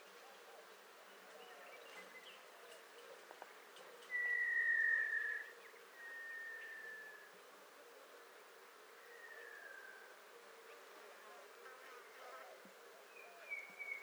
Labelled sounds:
Montezuma Quail (Cyrtonyx montezumae)
- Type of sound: duet